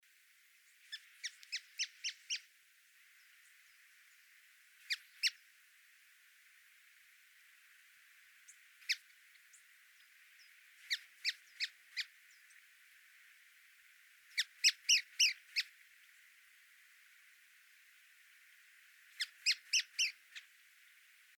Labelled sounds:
White-throated Tyrannulet (Mecocerculus leucophrys)
- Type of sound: call
- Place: Doctor Manuel Belgrano, Jujuy, Argentina
- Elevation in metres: 2000
- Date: 2018-08-29 11:00